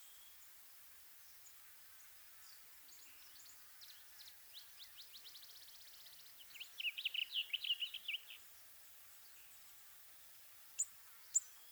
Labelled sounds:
Botteri's Sparrow (Peucaea botterii)